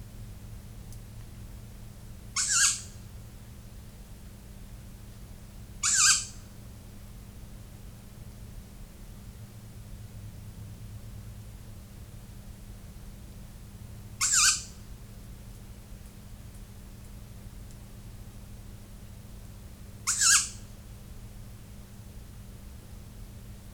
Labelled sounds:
Tawny Owl (Strix aluco)
- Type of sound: begging call